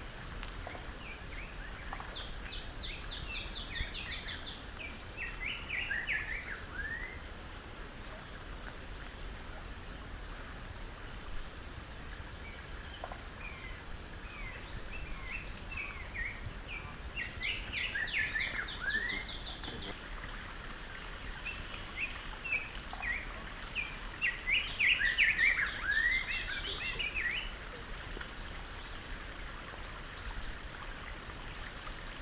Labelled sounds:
Crimson-collared Grosbeak (Rhodothraupis celaeno)